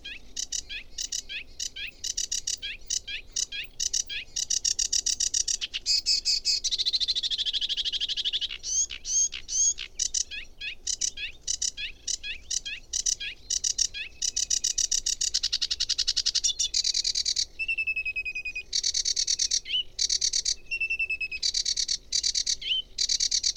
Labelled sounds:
Sedge Warbler (Acrocephalus schoenobaenus)
- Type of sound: song